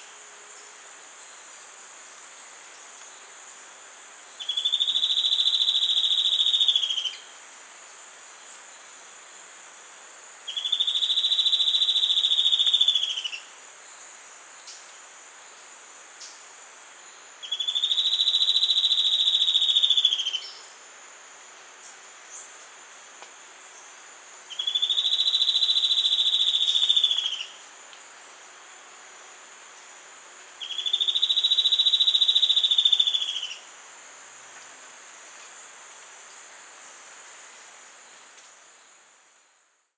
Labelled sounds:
Spot-winged Antbird (Myrmelastes leucostigma)
- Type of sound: song